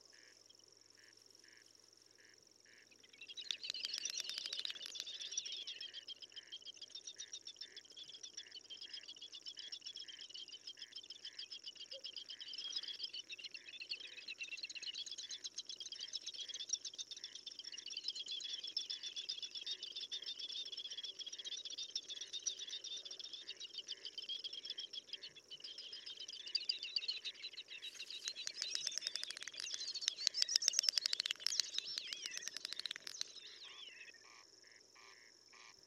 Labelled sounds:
Great Snipe (Gallinago media)